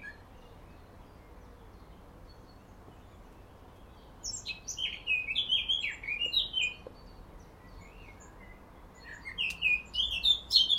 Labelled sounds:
Eurasian Blackcap (Sylvia atricapilla)
- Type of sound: song